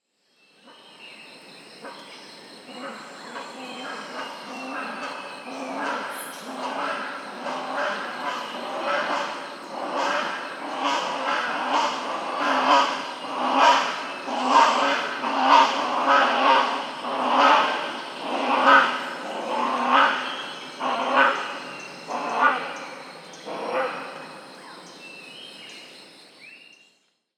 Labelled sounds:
Great Hornbill (Buceros bicornis)
- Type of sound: flight call
- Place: Sri Phang Nga National Park, Khura Buri, Chang Wat Phang-nga, Thailand
- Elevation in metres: 70
- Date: 2016-04-14 07:00
- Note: Pair calling in flight